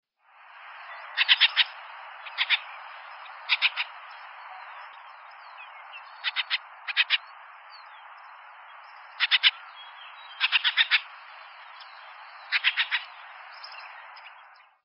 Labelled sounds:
Noble Snipe (Gallinago nobilis)
- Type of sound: alarm call, alarm call when take off
- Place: Humedal Laguna del Neuta, Soacha, Cundinamarca, Colombia
- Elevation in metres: 2600
- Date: 2003-05-24